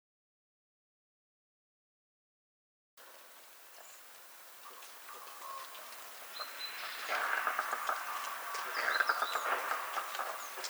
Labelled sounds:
Common Merganser (Mergus merganser)
- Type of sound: call, song
- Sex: female, male
- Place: Egelsee near Hofstetten, Landsberg, Oberbayern, Bayern, Germany
- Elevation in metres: 650
- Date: 2014-12-05 10:40
- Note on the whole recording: 18 Mergans merganser have arrived on a little fishermen pond. Though it is December, they are very voiced - it sounds like making courtshipping. Loud female voices ( 00:07 min ff), male voices softer (00:11 min ff), giving the background for the rough female voices